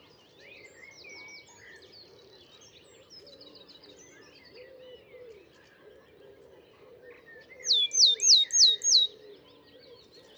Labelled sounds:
Willow Tit (Poecile montanus)
- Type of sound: song